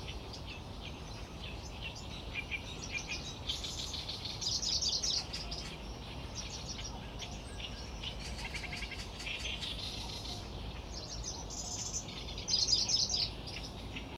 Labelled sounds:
Pallas's Grasshopper Warbler (Helopsaltes certhiola)
- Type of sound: song